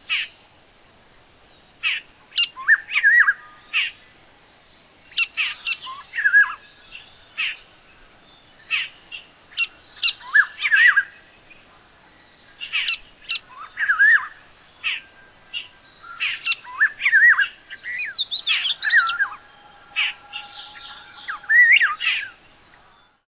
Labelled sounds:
Black-hooded Oriole (Oriolus xanthornus)